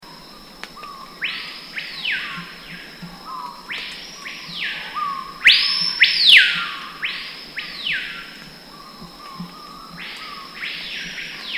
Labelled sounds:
Screaming Piha (Lipaugus vociferans)
- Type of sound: song
- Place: Estação Veracruz, Porto Seguro, BA, Brazil
- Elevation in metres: 70
- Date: 2011-11-02 06:30
- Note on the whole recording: FNJV 29756 - Casa da Floresta